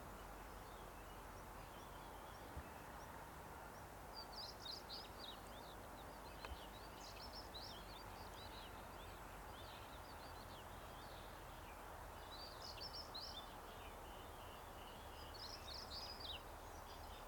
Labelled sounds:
European Stonechat (Saxicola rubicola)
- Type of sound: song